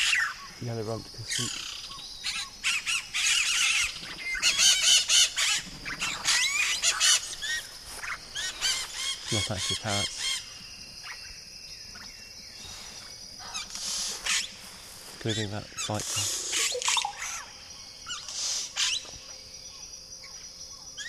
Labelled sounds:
Yellow-rumped Cacique (Cacicus cela)
- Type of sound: call